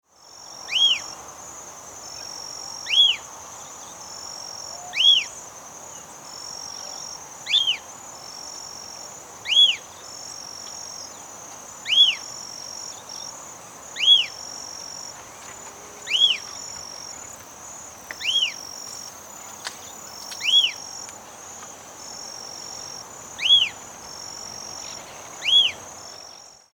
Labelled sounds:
Lesser Elaenia (Elaenia chiriquensis)
- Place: Tonate-Macouria, Pripris Maillard, French Guiana
- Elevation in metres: 2
- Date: 2010-07-01